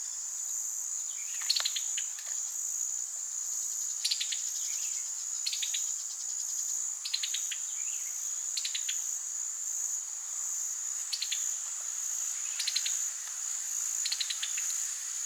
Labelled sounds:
Summer Tanager (Piranga rubra)
- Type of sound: song